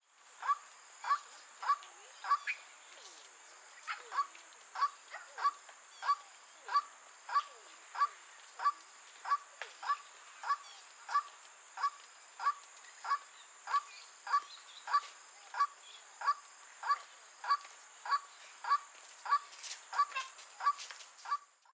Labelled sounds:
White-breasted Waterhen (Amaurornis phoenicurus)
- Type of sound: call
- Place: Bukit Gombak Park Community Garden (near Singapore), Singapore
- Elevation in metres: 40
- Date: 2022-08-06 18:00